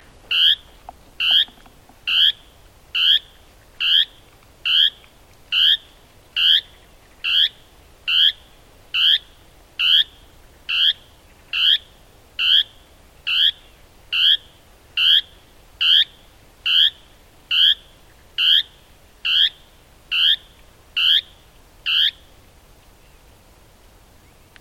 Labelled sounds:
Dusky Tapaculo (Scytalopus fuscus)
- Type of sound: call
- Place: PN Yerba Loca, Chile
- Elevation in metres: 2100
- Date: 2015-03-06 08:14
- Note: Initial vocalizations were natural but we also used playback. Equipment: Olympus LS-10 and a Sennheiser MKE-400 short shotgun microphone. Modifications to the file: None